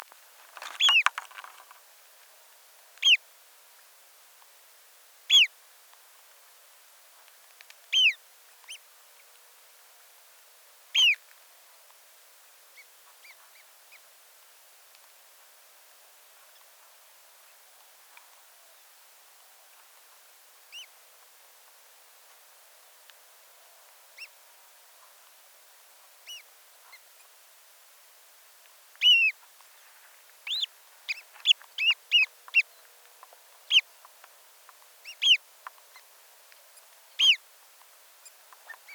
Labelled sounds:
American Oystercatcher (Haematopus palliatus)
- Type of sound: call, hatchling or nestling, pollo saliendo del huevo
- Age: nestling
- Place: Topolobampo, Ahome, Sinaloa, Mexico
- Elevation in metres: 40
- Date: 2020-04-27 09:00